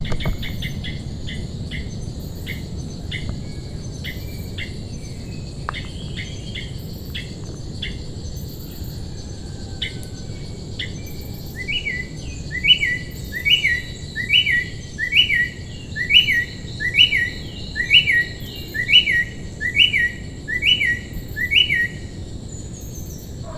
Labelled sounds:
Stripe-breasted Wren (Cantorchilus thoracicus)
- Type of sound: call, song
- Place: Puerto Viejo de Talamanca, Limón, Costa Rica
- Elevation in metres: 40
- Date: 2017-10-24 07:30
- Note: Background species 00:05 Bright rumped attila, 00:10 Chestnut-backed antbird. No play back used, recording filtered slightly to reduce environmental noise